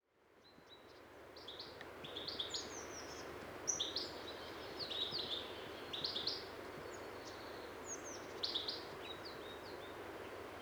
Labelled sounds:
European Goldfinch (Carduelis carduelis)
- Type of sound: call
- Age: adult
- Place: Landsort, Nynäshamn Municipality, Stockholms län, Sweden
- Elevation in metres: 10
- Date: 2023-05-01 12:00